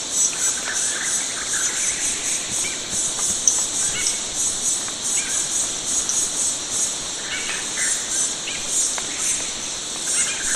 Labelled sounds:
Tanzanian Illadopsis (Illadopsis distans)